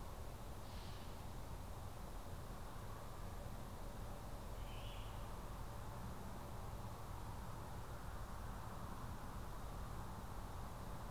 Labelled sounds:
Great Horned Owl (Bubo virginianus)